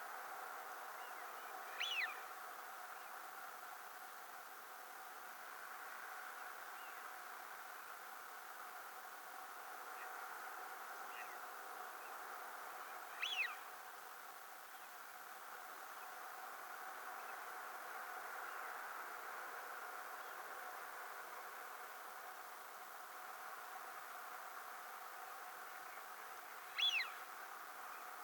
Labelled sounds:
Eurasian Wigeon (Mareca penelope)
- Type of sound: call